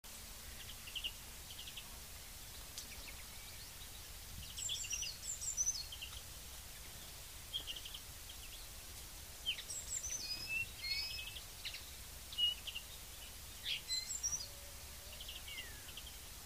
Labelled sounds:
Common Linnet (Linaria cannabina)
- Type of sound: call, flight call, song
- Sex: female, male
- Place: arroyo algarbe, hinojos, huelva, andalucía, Spain
- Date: 2016-01-14
- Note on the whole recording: Parte 5 de 9. Como este arroyo posee árboles en medio de un intrincado zarzal allí los pardillos se sienten seguros para socializar, descansar y acudir por la noche a dormir. Este songscape de pardillo representa la actividad de estas aves allí a lo largo de la tarde, y a pesar de que se escuchan otras muchas especies el pardillo siempre está presente en mayor o menor medida. En general la zona es un cauce de arroyo casi seco, a penas con algunos charcos por la poca precipitación que ha habido este otoño, rodeado de todo un mosaico de ecosistemas. En parte de las orillas persiste lo que sería la vegetación natural, que serían grandes álamos, tarajales y carrizos, pero los agricultores han mondado gran parte de la estructura vegetal del cauce. Más allá se alternan pinares, restos de alcornocales, eriales, algún viñedo y cercados para ganado. El tramo en el que está hecha la grabación conserva un tipido zarzal alternado con carrizales y algunos álamos dentro de esa maraña vegetal. Además concserva algo de corriente y dado que tuvo agua en lo peor del verano estuvo actuando de bebedero